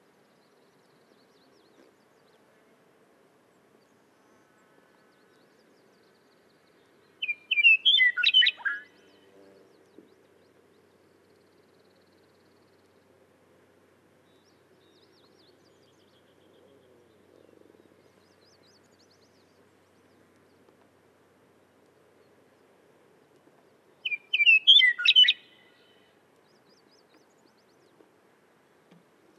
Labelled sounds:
Western Meadowlark (Sturnella neglecta)
- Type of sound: song